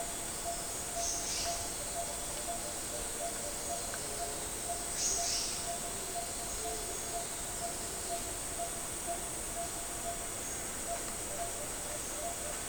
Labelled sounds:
Philippine Dwarf Kingfisher (Ceyx melanurus)
- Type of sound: call